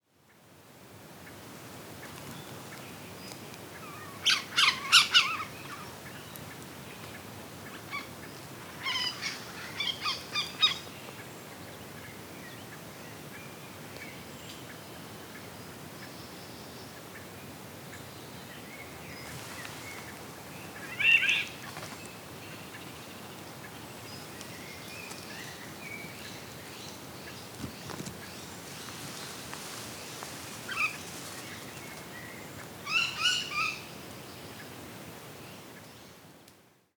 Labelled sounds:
Eurasian Golden Oriole (Oriolus oriolus)
- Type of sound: call
- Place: Ribeira da Assêca - Ponte São Domingos, Tavira, Faro, Portugal
- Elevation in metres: 10
- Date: 2020-05-28 20:33